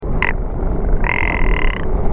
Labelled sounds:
Rock Ptarmigan (Lagopus muta)
- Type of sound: call
- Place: Deadhorse, AK, United States
- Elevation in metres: 0
- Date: 2008-06-14